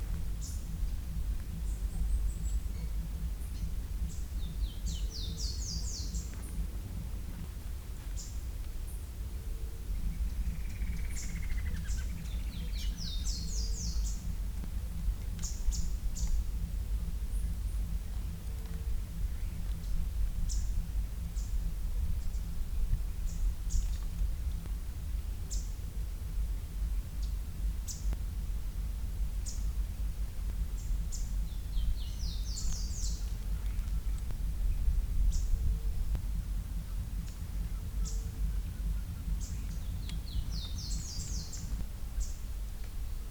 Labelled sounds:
Golden-crowned Warbler (Basileuterus culicivorus)
- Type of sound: call, song
- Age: adult
- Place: Hidrolândia, Mata do bacuri - Goiás, Brazil
- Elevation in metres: 750
- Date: 2023-06-18 7:37
- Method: in the hand